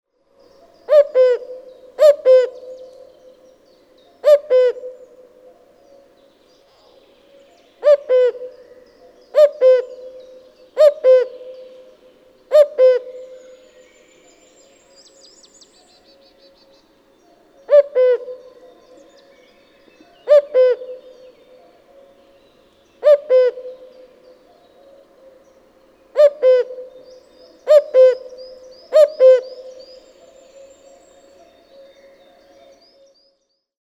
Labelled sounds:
Common Cuckoo (Cuculus canorus)
- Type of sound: song
- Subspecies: canorus
- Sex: male
- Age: adult
- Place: Gmina Augustów (near Augustów), augustowski, podlaskie, Poland
- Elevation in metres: 120
- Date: 2018-05-01 11:00